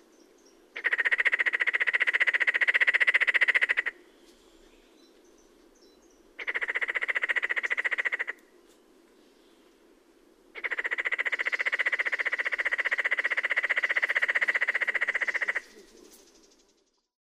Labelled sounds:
Red-fronted Coua (Coua reynaudii)
- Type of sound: call